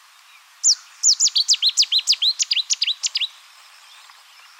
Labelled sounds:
Cetti's Warbler (Cettia cetti)
- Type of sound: song
- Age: adult
- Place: Açude de Vale Travessos, Beja, Portugal
- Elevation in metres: 150
- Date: 2022-04-16 08:30